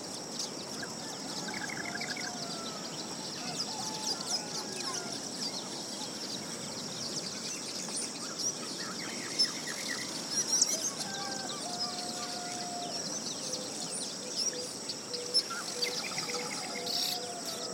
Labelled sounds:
Lesser Swamp Warbler (Acrocephalus gracilirostris)
- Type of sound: song